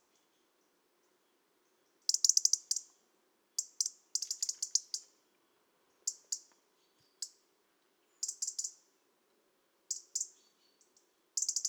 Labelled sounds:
European Robin (Erithacus rubecula)
- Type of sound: alarm call